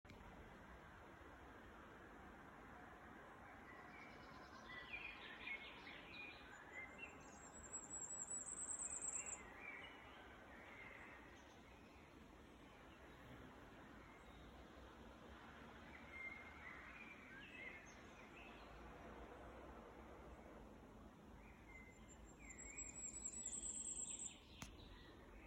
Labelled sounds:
Common Firecrest (Regulus ignicapilla)
- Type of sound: song
- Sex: male
- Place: Norbylund, Uppsala, Uppsala län, Sweden
- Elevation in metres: 50
- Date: 2020-06-24 14:00